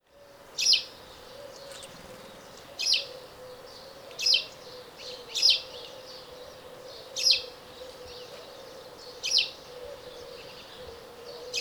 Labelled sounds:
Spanish Sparrow (Passer hispaniolensis)
- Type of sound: song
- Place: Ksar Ghilane Oasis, Douz, Kébili, Tunisia
- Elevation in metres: 220
- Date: 2016-02-16 07:00